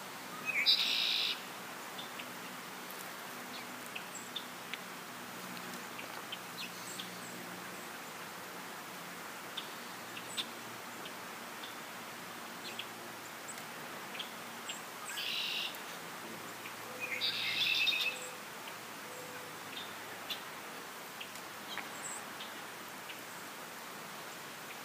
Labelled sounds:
Red-winged Blackbird (Agelaius phoeniceus)